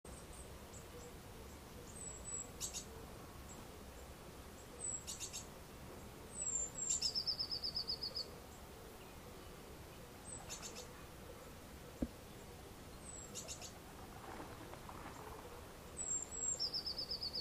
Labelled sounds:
Great Tit (Parus major)
- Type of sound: call
- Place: castillo de las guardas, sevilla, andalucía, Spain
- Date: 2014-10-03
- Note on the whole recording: In a bird feeder. Mediterranean forest with Quercus Ilex, Olea Europaea and bush of Genista, Cytisus ant another species. En En un comedero de pájaros. Bosque mediterráneo principalmente de encinas y olivos con matorral de retama, aulaga y otras especies